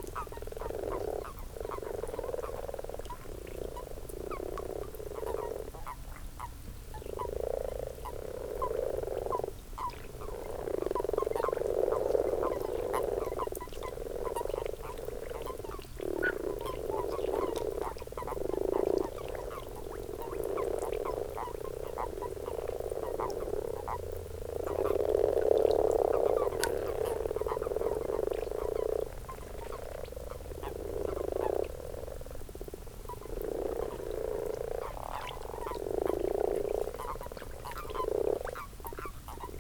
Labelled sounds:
Common Frog (Rana temporaria)
- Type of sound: advertisement call